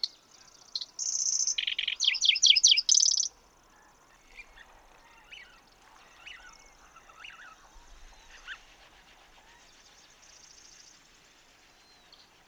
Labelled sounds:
Pallas's Grasshopper Warbler (Helopsaltes certhiola)
- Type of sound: song